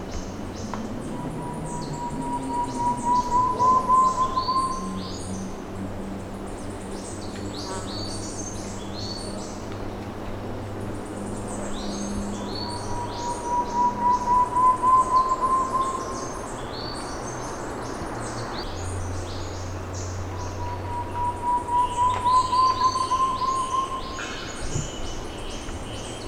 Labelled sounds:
Tepui Antpitta (Myrmothera simplex)
- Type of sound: song
- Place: La Escalera - Canaima National Park - Venezuela, Venezuela
- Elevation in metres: 1400
- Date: 2017-01-29 07:00